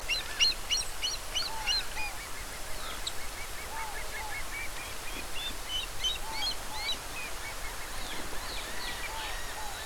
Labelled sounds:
Common Black Hawk (Buteogallus anthracinus)
- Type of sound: call
- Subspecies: subtilis
- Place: Boca del Cielo, Chiapas, Mexico
- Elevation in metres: 0
- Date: 2001-03-17 10:30
- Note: ID certainty 100%. (Archiv. tape 123 side B track 45 seq. C)